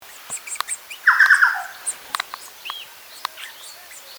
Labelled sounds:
Chucao Tapaculo (Scelorchilus rubecula)
- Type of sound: song
- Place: Cascadas Nivinco, Los Lagos, Neuquén, Argentina
- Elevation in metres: 900
- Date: 2019-01-13 12:00
- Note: About 40ft away in Nothofagus forest mixed with bamboo